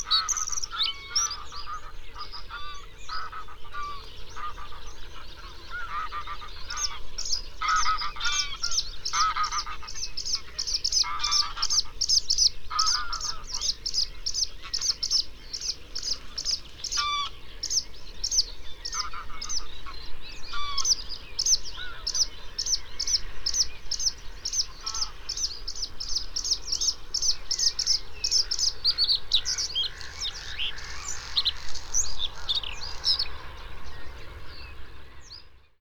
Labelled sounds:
Bluethroat (Luscinia svecica)
- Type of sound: song